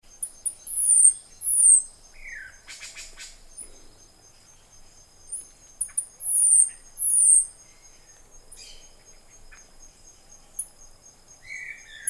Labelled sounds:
Pectoral Sparrow (Arremon taciturnus)
- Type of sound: canto
- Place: Parque das Trilhas, Guaramiranga-CE, Ceará, Brazil
- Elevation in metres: 880
- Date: 2016-05-31 16:25
- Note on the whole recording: remarks:2 indivíduos; habitat:Mata Úmida; recorder:Sony PCM-M10; microphone:Sennheiser ME-066; volume setting:5.; weather:Nublado